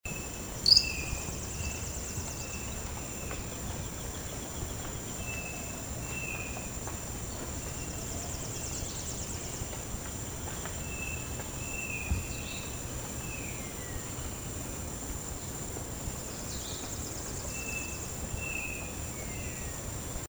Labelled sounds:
Grey-mantled Wren (Odontorchilus branickii)
- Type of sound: song
- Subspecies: minor
- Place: 9.5km NW Pedro Vicente Maldonado, Pichincha, Ecuador
- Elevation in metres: 450
- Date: 1997-07-13 09:10
- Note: Natural song of from canopy